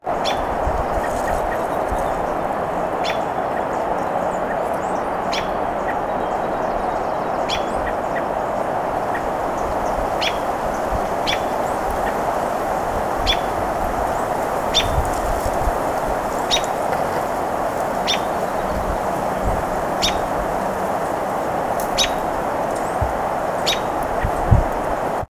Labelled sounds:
American Robin (Turdus migratorius)
- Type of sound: call
- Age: adult
- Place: Localidad Cuarto Dínamo, Mexico
- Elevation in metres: 3100
- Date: 2024-02-11 09:30